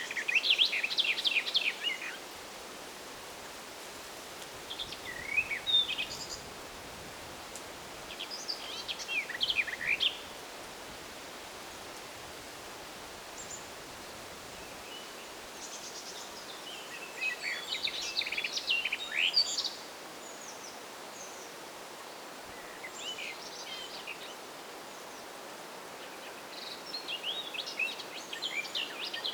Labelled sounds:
Garden Warbler (Sylvia borin)